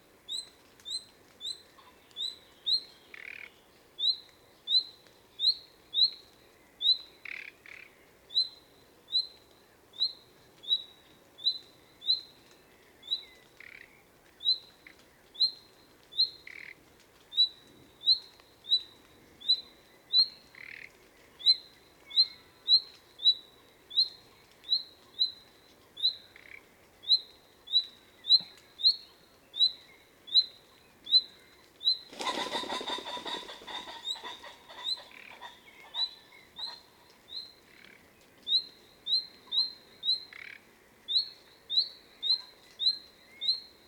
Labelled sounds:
Common Nightingale (Luscinia megarhynchos)
- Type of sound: alarm call